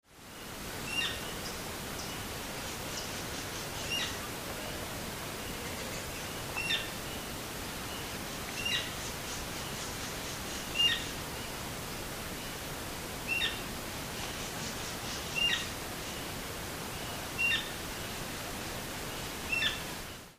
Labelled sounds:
Northern Royal Flycatcher (Onychorhynchus mexicanus)
- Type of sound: call
- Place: Lamanai Outpost Lodge, Belize
- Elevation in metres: 20
- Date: 2011-03-31
- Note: Ant tanagers of unknown species fussing in background